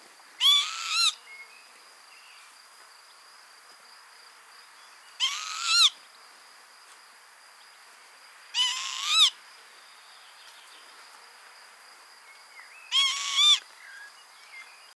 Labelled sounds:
Northern Lapwing (Vanellus vanellus)
- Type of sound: alarm call
- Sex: female, male
- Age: adult
- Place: Egelsee, Hofstetten near Landsberg, Upper Bavaria, Bavaria, Germany
- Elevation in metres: 650
- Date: 2017-06-13 19:48
- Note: when coming along my way two adult Lapwings began to fly around and call. From the street above I noticed the female Lapwing together with three Pulli in the marshy ground around a little frog pond, where cattles graze